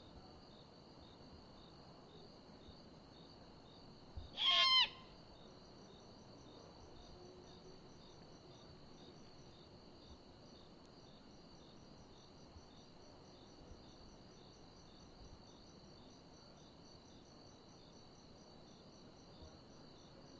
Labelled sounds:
Great Horned Owl (Bubo virginianus)
- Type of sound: begging call